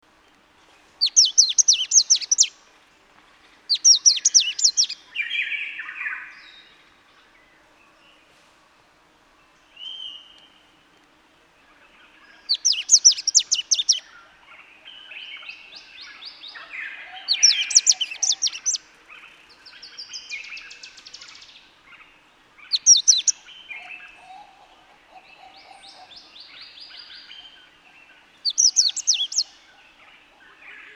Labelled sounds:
Brown Woodland Warbler (Phylloscopus umbrovirens)
- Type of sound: song
- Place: Wondo Genet, Ethiopia
- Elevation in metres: 1900
- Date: 2014-12-30 09:15
- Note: natural vocalization; song from a bird moving at mid-height in tall humid forest